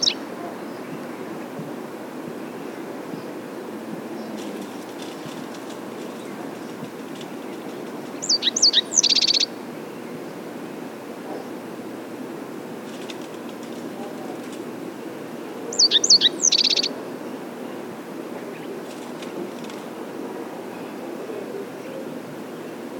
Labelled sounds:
Rufous-crowned Sparrow (Aimophila ruficeps)
- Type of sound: song